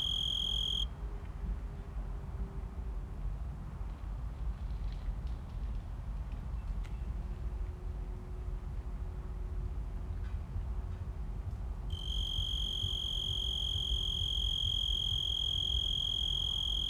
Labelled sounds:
Oecanthus dulcisonans
- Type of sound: calling song